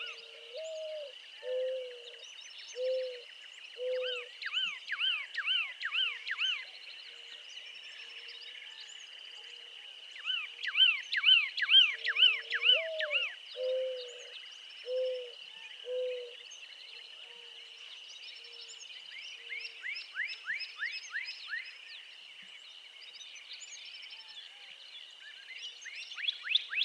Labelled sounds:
Pyrrhuloxia (Cardinalis sinuatus)
- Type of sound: song